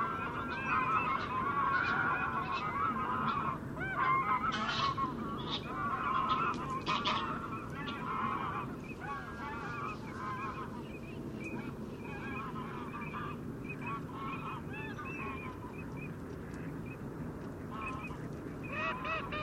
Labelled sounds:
Greylag Goose (Anser anser)